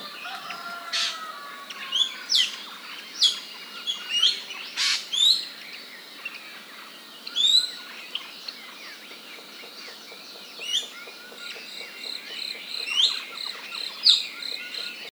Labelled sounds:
Hair-crested Drongo (Dicrurus hottentottus)
- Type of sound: song